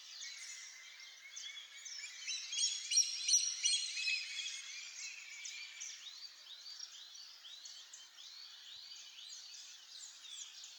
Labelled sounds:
Common Black Hawk (Buteogallus anthracinus)
- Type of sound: song